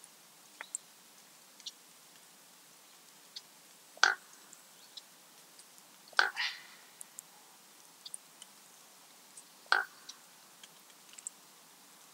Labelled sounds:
Northern Raven (Corvus corax)
- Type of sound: call